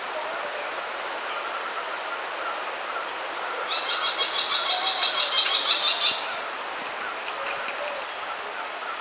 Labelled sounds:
Layard's Parakeet (Psittacula calthrapae)
- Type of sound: flight call
- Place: Kalawana (near Weddagala), Ratnapura, Sabaragamuwa Province, Sri Lanka
- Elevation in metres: 280
- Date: 2007-03-07 12:00
- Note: One in fruiting tree along river opposite Blue Magpie Lodge